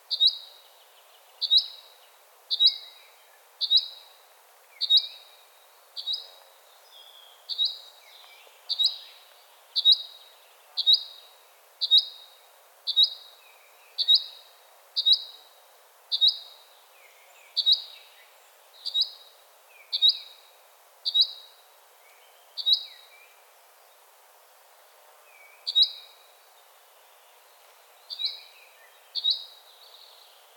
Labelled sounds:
Common Chaffinch (Fringilla coelebs)
- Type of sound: call